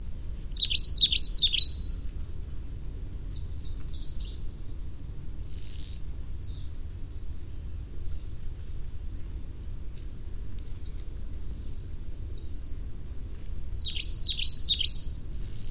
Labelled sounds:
Mexican Chickadee (Poecile sclateri)
- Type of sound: song
- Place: Mex DF entrance Desierto de los Leones, Mexico
- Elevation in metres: 2900
- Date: 2014-02-23 08:00